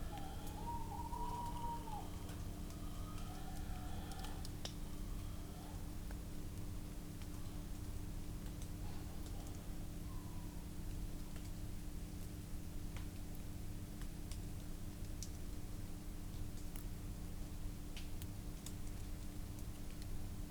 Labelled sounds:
Tawny Owl (Strix aluco)
- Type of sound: call